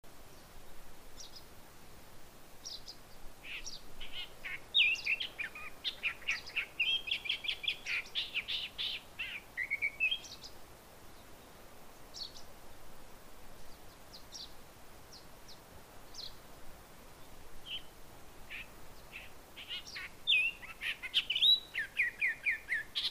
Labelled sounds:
Saipan Reed Warbler (Acrocephalus hiwae)
- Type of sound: song
- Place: Laderan Tangke, Saipan, Micronesia
- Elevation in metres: 100
- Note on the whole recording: a broken version of the song